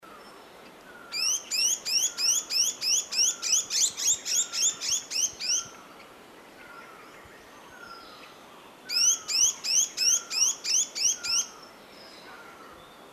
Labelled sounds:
Whiskered Yuhina (Yuhina flavicollis)
- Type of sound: song
- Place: Baihualing, Gaoligong Shan, Yunnan, China
- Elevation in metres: 1700
- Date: 2008-05-23 09:20